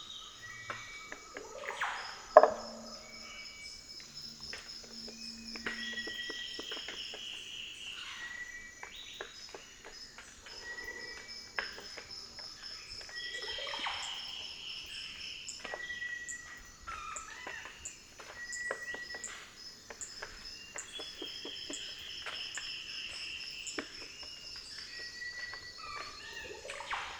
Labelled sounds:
Red-necked Woodpecker (Campephilus rubricollis)
- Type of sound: drumming